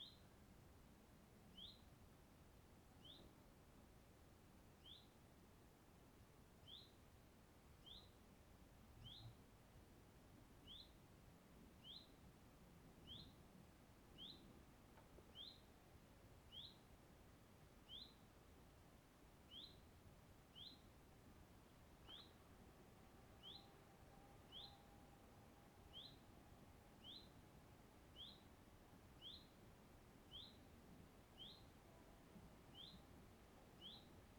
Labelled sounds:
Common Chiffchaff (Phylloscopus collybita)
- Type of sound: call